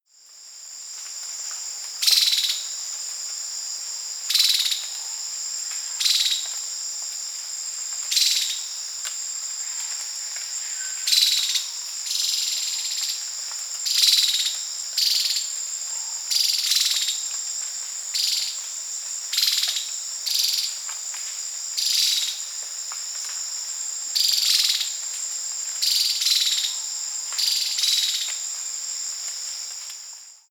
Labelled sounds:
Ferruginous-backed Antbird (Myrmoderus ferrugineus)
- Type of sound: alarm call
- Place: Roura, Montagne des Chevaux, French Guiana
- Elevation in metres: 110
- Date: 2020-06-20 09:00